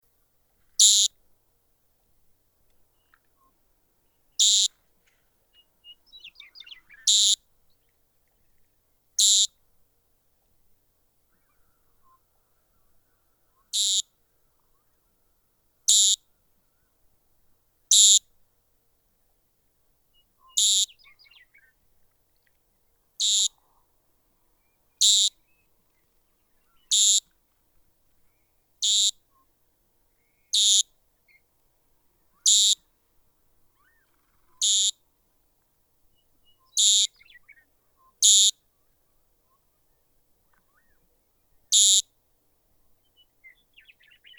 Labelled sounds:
Loggerhead Shrike (Lanius ludovicianus)
- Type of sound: song?
- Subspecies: gambeli
- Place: Highline Lake State Park, Mesa Co., Colorado, United States
- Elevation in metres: 1300
- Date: 2011-04-27 11:00
- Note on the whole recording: natural vocalization; same bird as XC76964